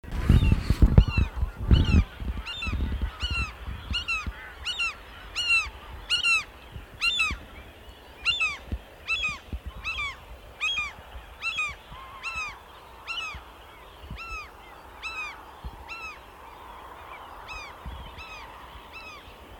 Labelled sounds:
Common Gull (Larus canus)
- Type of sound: alarm call, call, flight call
- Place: Dalvik, Dalvíkurbyggð, Iceland
- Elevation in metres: 10
- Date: 2023-07-17 21:00